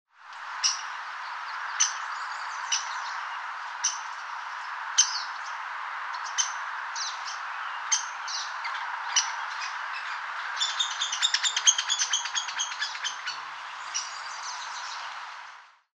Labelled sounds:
Hairy Woodpecker (Leuconotopicus villosus)
- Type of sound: call
- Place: Bear Creek, Seward, Kenai Peninsula Borough, Alaska, United States
- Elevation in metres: 30
- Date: 2016-06-04 17:30